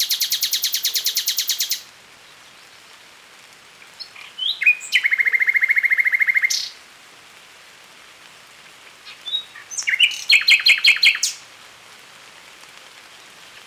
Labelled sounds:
Common Nightingale (Luscinia megarhynchos)
- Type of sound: song